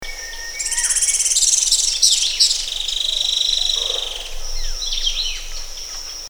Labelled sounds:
Rufous-tailed Xenops (Microxenops milleri)
- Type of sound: canto
- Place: Abunã - Transecto 10 - MD, Porto Velho-RO, Rondônia, Brazil
- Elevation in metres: 105
- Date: 2015-11-08 06:50
- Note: habitat:Amazônia - Campinarana; recorder:Sony PCM-M10; microphone:Sennheiser ME-066; volume setting:7.; weather:Ensolarado